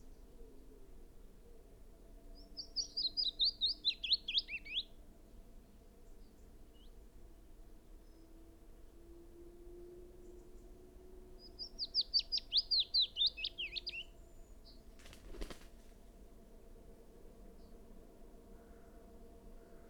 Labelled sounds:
Willow Warbler (Phylloscopus trochilus)
- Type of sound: song